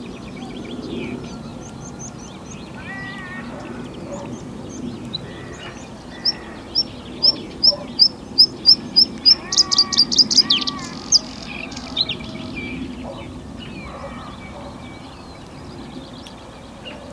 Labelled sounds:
Bluethroat (Luscinia svecica)
- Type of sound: song